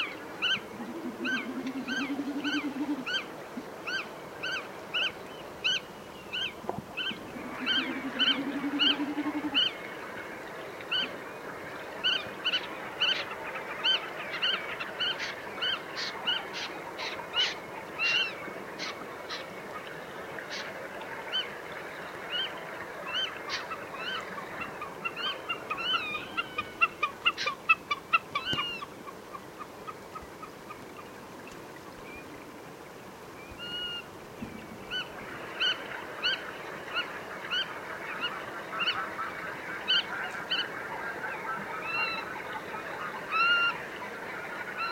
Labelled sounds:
Black-tailed Godwit (Limosa limosa)